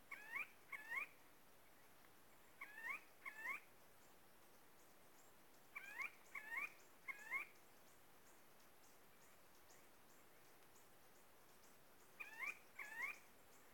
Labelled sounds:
Ruddy Foliage-gleaner (Clibanornis rubiginosus)
- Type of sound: call